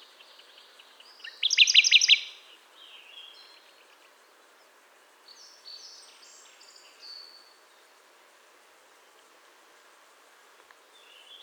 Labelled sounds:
Radde's Warbler (Phylloscopus schwarzi)
- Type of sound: song